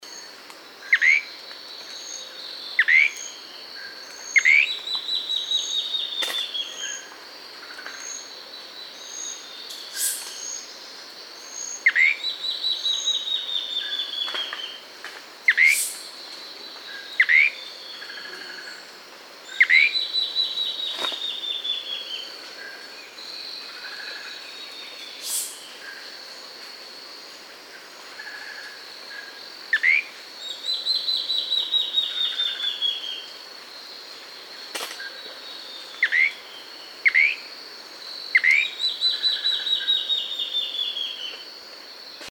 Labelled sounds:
Opal-crowned Manakin (Lepidothrix iris)
- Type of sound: song
- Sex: male
- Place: Serra dos Carajás. Águas Claras, Brazil
- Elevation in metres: 550
- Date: 2005-10-24 08:07